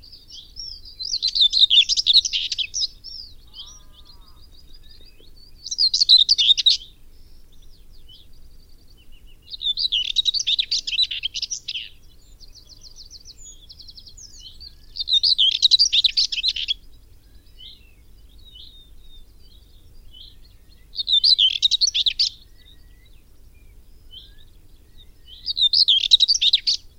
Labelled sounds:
Common Whitethroat (Curruca communis)
- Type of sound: song